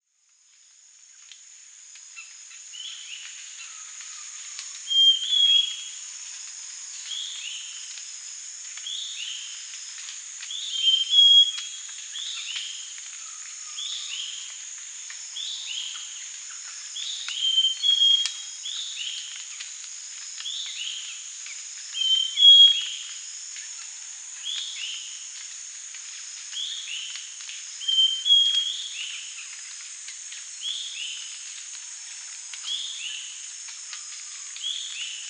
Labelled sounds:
Rufous-winged Philentoma (Philentoma pyrhoptera)
- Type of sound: song
- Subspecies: pyrhoptera
- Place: Mersing (near Endau), Johor, Malaysia
- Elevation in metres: 10
- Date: 2018-03-10 13:30